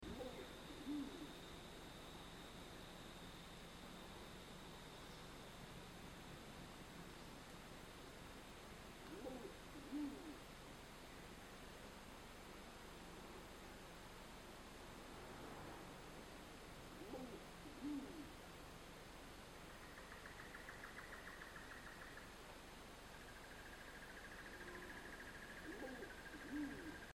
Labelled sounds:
Wompoo Fruit Dove (Ptilinopus magnificus)
- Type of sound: call
- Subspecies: magnificus
- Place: Upper Duroby, New South Wales, Australia
- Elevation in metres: 120
- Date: 2016-12-24 14:00
- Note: A bird calling from high in trees